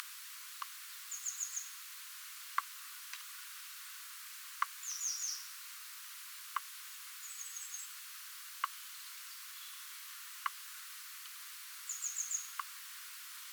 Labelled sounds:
Grey Wagtail (Motacilla cinerea)
- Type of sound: song
- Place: Rechka Mishiha village at Baikal Ringing Station, Tankhoy, Irkutsk, Russian Federation
- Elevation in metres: 461
- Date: 2018-05-26 06:28